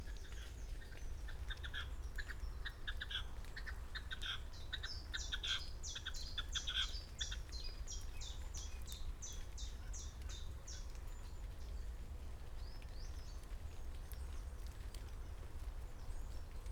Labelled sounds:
Red-legged Partridge (Alectoris rufa)
- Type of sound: call
- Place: Borough of Harrogate (near Brearton), North Yorkshire, England, United Kingdom
- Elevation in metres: 80
- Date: 2016-09-15 07:37